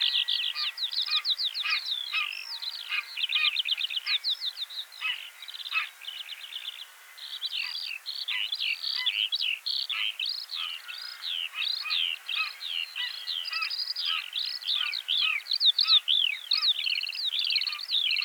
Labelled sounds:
Eurasian Skylark (Alauda arvensis)
- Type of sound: song
- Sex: male
- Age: adult
- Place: Landsberg (near Vilgertshofen), Upper Bavaria, Bavaria, Germany
- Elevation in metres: 700
- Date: 2022-03-31 09:25
- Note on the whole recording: two Larks sing over a field near the gravel pit